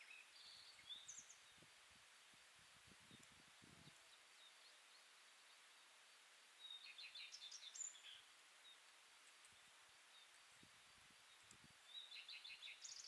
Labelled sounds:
Common Redstart (Phoenicurus phoenicurus)